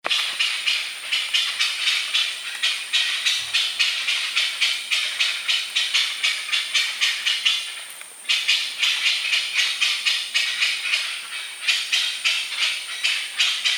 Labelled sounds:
Dark-winged Trumpeter (Psophia viridis)
- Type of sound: call
- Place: Cristalino Jungle Lodge-Tapiri/Serra I Trail, State of Mato Grosso, Brazil
- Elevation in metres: 260
- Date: 2018-10-21 13:30
- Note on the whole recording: Groups of probably 15+ about 80ft away both on ground and flushing into trees on border of igapo and terra firme